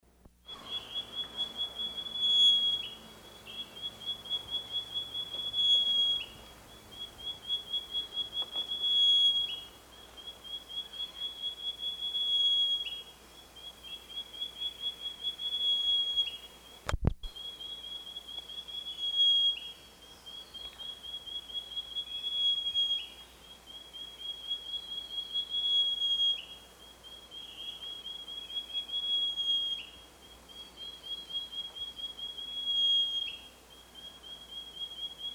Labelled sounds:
Fernwren (Oreoscopus gutturalis)
- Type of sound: song
- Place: Queensland: Cape York Peninsula: Daintree NP, Australia
- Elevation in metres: 100
- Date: 1999-07-30 08:30
- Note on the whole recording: Ref.: 29:31-30:22